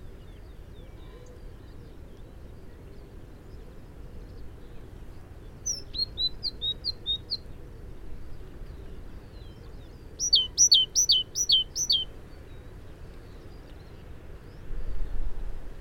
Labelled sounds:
Great Tit (Parus major)